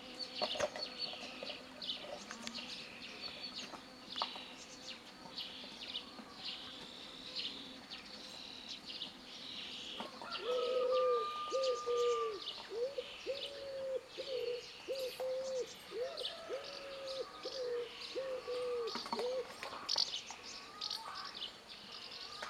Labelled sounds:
Common Wood Pigeon (Columba palumbus)
- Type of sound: song